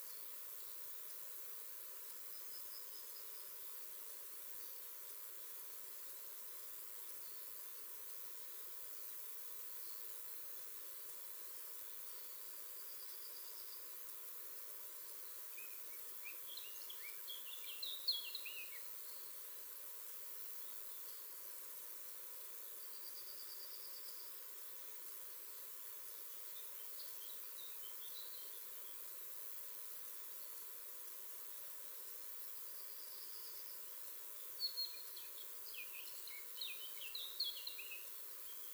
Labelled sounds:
Eurasian Blackcap (Sylvia atricapilla)
- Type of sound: song